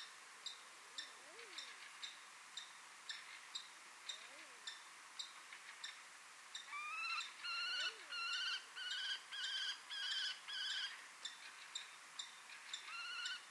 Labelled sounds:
Common Kestrel (Falco tinnunculus)
- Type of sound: call